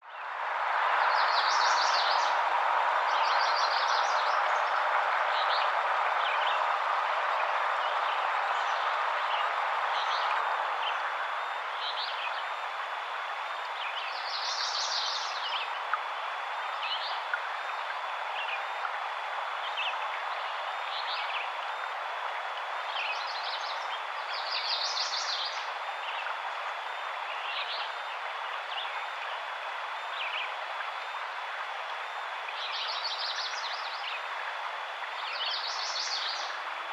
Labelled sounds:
Chestnut-sided Warbler (Setophaga pensylvanica)
- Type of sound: call, song
- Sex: male
- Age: adult
- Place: Foothills Land Conservancy, Franklin Cty, Maine, United States
- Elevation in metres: 180
- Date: 2017-06-09 6:45